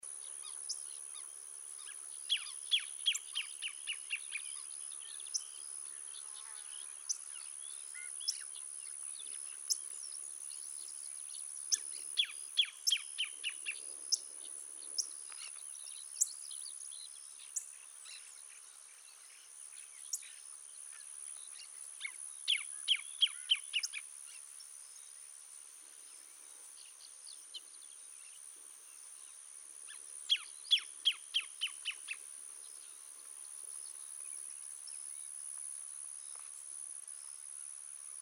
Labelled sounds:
Greater Thornbird (Phacellodomus ruber)
- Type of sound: song
- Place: Wet pasture north of Trinidad, Beni dept., Bolivia
- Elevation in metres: 150
- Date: 2008-09-04 08:00